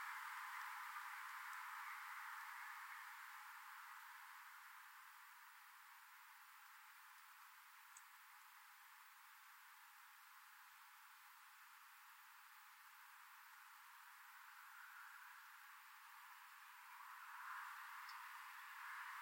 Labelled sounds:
Tawny Owl (Strix aluco)
- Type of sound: call